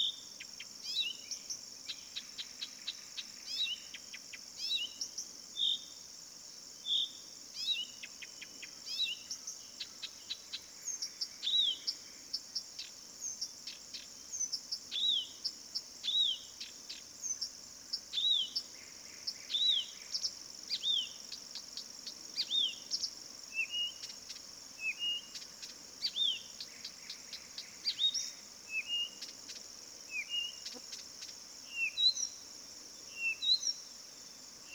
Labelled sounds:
Blyth's Reed Warbler (Acrocephalus dumetorum)
- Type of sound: song